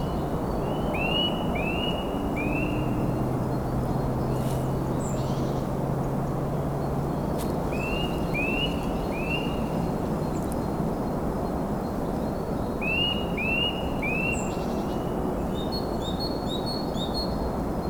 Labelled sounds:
Eurasian Nuthatch (Sitta europaea)
- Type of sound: call